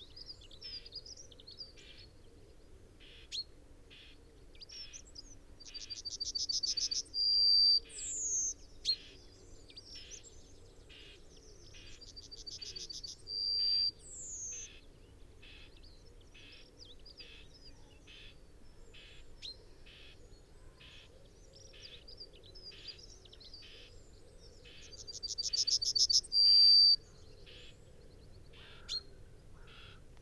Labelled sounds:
Yellowhammer (Emberiza citrinella)
- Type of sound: song